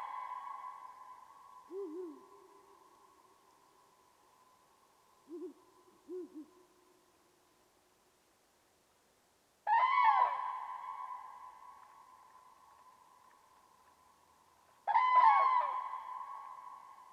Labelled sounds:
Common Crane (Grus grus)
- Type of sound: call